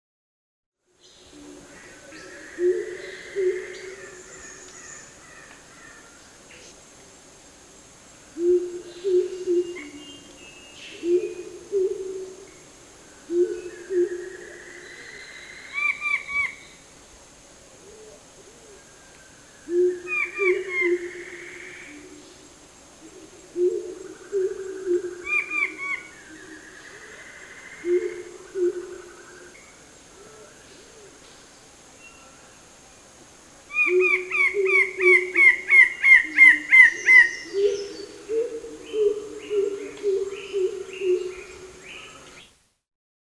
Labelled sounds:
Ivory-billed Coucal (Centropus menbeki)
- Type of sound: call, song
- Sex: male
- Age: adult
- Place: Brown River, Kairuku-Hiri, Central Province, Papua New Guinea
- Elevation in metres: 20
- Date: 1993-09-26 07:55
- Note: The King BOP is calling in the foreground and appears to be reacting with the coucal in a form of interspecific playback